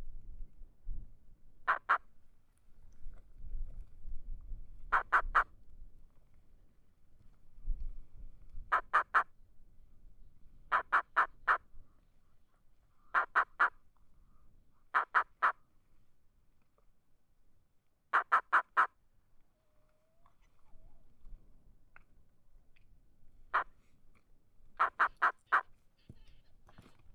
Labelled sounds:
Wilson's Storm Petrel (Oceanites oceanicus)
- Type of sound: song at night during breeding season. Individual singing under a rock. At least